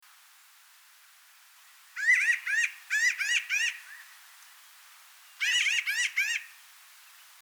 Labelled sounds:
Pinyon Jay (Gymnorhinus cyanocephalus)
- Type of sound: call
- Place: Salida, Chaffee County, Colorado, United States
- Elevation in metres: 2200
- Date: 2014-10-18 10:03
- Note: One of 100+ Pinyon Jays in an extensive, hilly juniper woodland